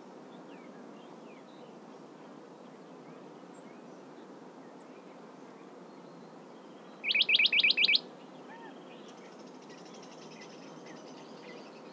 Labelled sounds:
Oak Titmouse (Baeolophus inornatus)